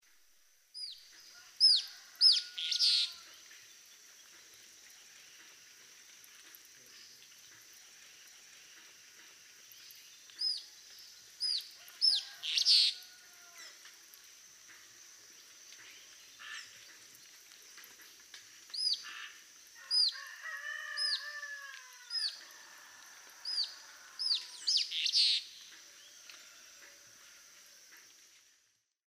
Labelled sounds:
Sulphury Flycatcher (Tyrannopsis sulphurea)
- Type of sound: song
- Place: Caño Vitina, Inirida, Guainía, Colombia
- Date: 2021-11-24 05:00